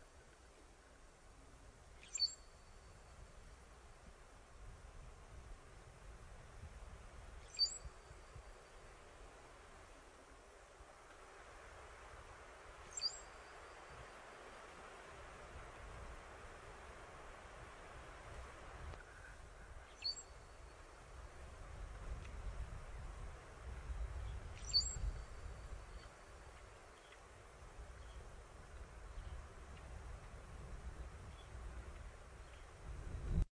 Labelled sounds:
Screaming Cowbird (Molothrus rufoaxillaris)